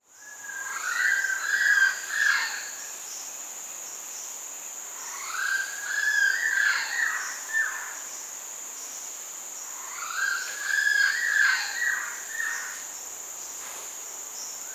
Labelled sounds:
Stork-billed Kingfisher (Pelargopsis capensis)
- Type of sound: song
- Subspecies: malaccensis
- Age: adult
- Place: Bukit Timah Nature Reserve, Singapore
- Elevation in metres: 50
- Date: 2024-02-01 09:00